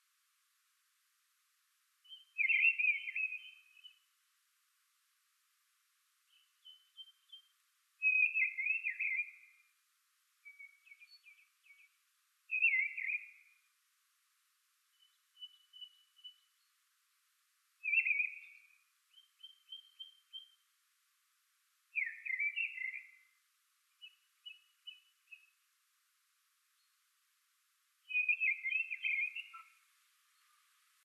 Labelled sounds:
Mistle Thrush (Turdus viscivorus)
- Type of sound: song